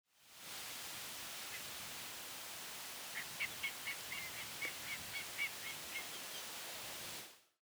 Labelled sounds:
Lanner Falcon (Falco biarmicus)
- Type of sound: call
- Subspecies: erlangeri
- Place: Oued Jenna, Western Sahara, Morocco
- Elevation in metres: 279
- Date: 2014-03-05 10:00